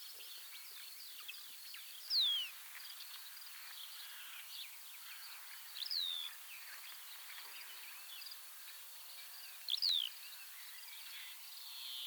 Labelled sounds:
Eurasian Skylark (Alauda arvensis)